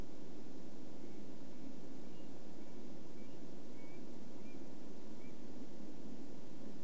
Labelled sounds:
Eurasian Stone-curlew (Burhinus oedicnemus)
- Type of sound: song
- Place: Beaumont-lès-Valence, Drôme, Auvergne-Rhône-Alpes, France
- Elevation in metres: 150
- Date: 2020-03-21 00:41